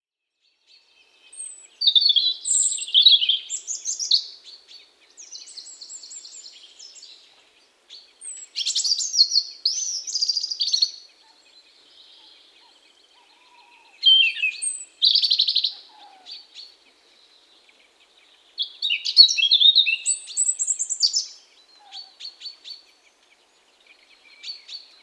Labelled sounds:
European Robin (Erithacus rubecula)
- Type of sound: song
- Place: Serranía de Ronda (near Parauta), Málaga, Andalucía, Spain
- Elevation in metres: 1300
- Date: 2016-03-20 07:30